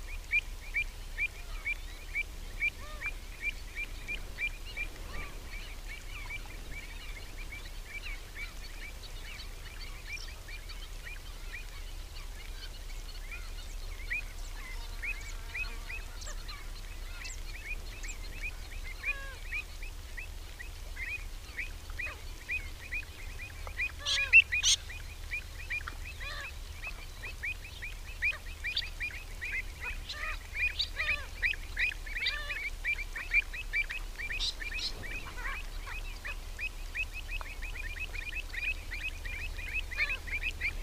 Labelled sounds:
Pied Avocet (Recurvirostra avosetta)